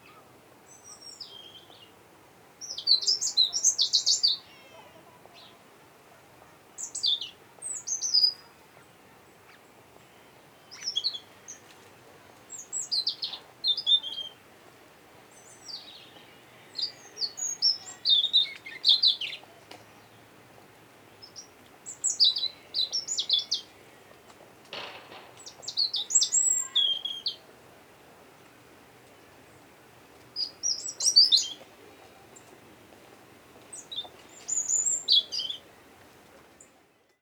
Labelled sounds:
European Robin (Erithacus rubecula)